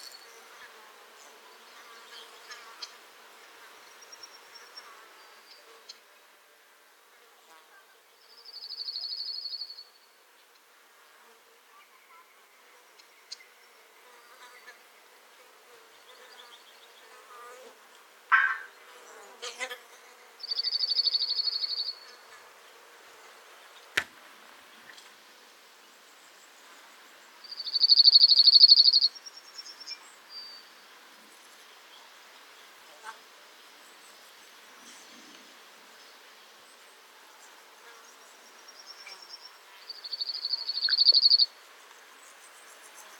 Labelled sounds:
Cirl Bunting (Emberiza cirlus)
- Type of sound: song